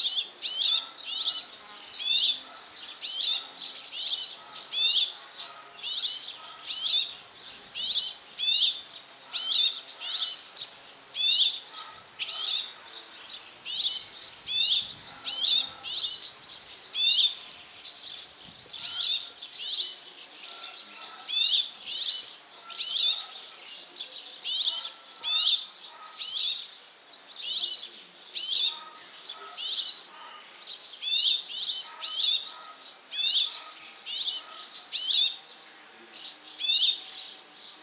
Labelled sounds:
Rock Sparrow (Petronia petronia)